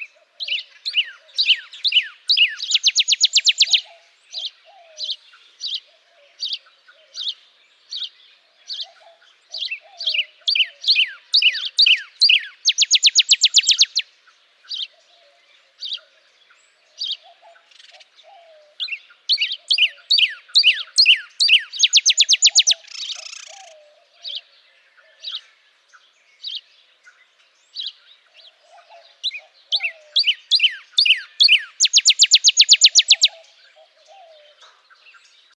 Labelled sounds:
Northern Cardinal (Cardinalis cardinalis)